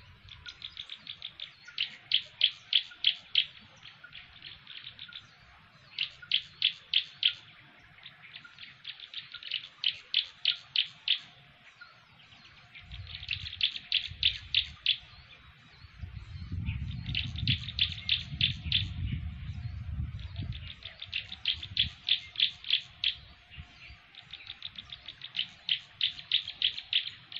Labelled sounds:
Grey-backed Camaroptera (Camaroptera brevicaudata)
- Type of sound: call